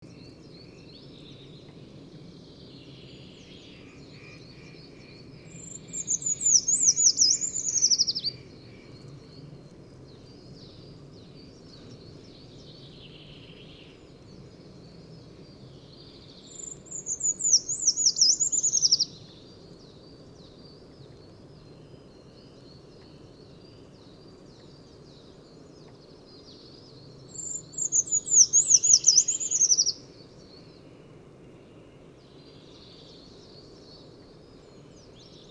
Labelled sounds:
Eurasian Treecreeper (Certhia familiaris)
- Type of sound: song
- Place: La Vanoise National Park (near Sollières-Sardières), Savoie, Rhone-Alpes, France
- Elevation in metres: 1600
- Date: 2013-06-24 08:00